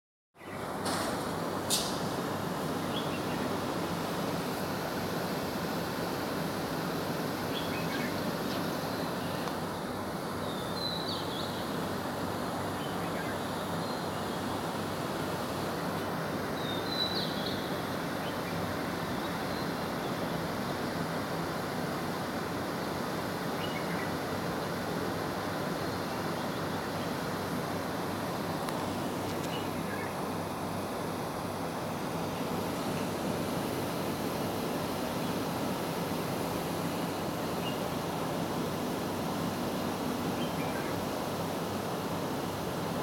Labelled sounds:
Red-whiskered Bulbul (Pycnonotus jocosus)
- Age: adult
- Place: Hong Kong, Central And Western District, Hong Kong Island, China
- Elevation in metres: 50
- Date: 2020-03-31 07:00